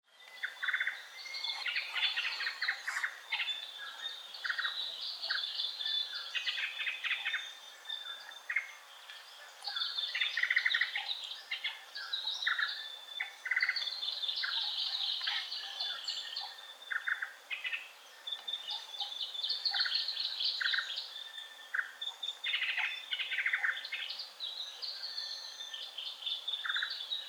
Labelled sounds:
White-throated Greenbul (Phyllastrephus albigularis)
- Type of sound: call
- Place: northern section along road, Kibale Forest, W Uganda, Uganda
- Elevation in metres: 1400
- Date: 2015-03-06 09:12